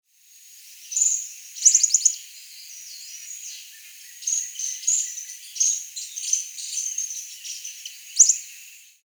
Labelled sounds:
Sao Paulo Tyrannulet (Phylloscartes paulista)
- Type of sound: song
- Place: Ocampos, San Rafael, Itapua, Paraguay
- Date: 2001-10-19